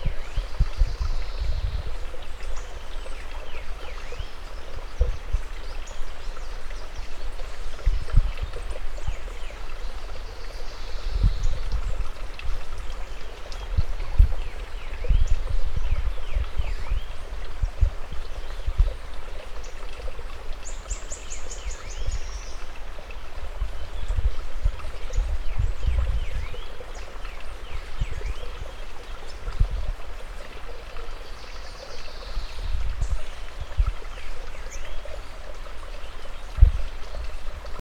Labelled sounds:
Masked Saltator (Saltator cinctus)
- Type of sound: Song